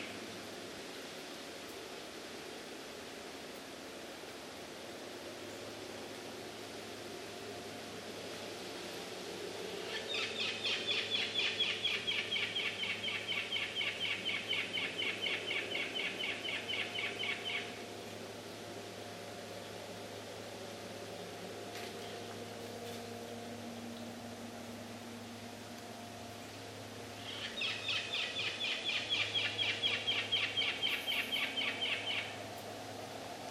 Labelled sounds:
Red-fan Parrot (Deroptyus accipitrinus)
- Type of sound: song